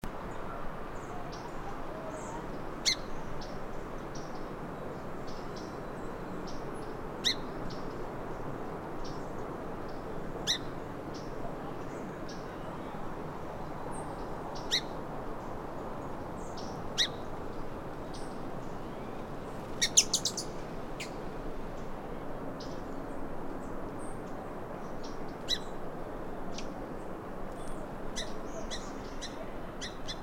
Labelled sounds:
Song Sparrow (Melospiza melodia)